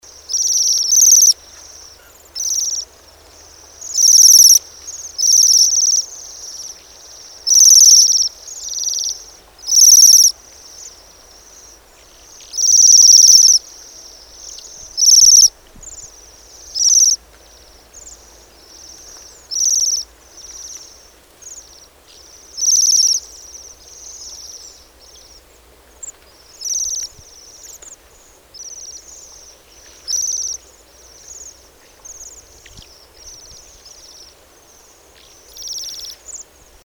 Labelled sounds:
Bohemian Waxwing (Bombycilla garrulus)
- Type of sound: call
- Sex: male
- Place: Nieporęt (near Białobrzegi), Legionowo County, Mazowieckie, Poland
- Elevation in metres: 80
- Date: 2012-11-26 12:30
- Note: Little anxiety and loud bird like before departure